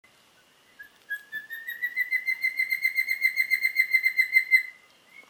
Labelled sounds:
Buff-throated Woodcreeper (Xiphorhynchus guttatus)
- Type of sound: song
- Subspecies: guttatoides
- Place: Pousada Piuval, Transpantaneira km 12, Poconé, MT, Brazil
- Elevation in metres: 120
- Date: 2017-10-15 09:01